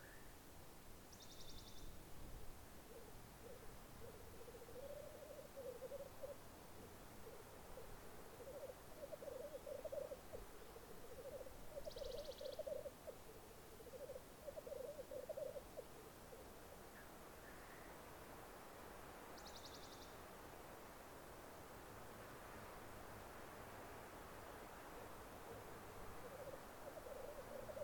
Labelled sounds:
Black Grouse (Lyrurus tetrix)
- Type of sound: song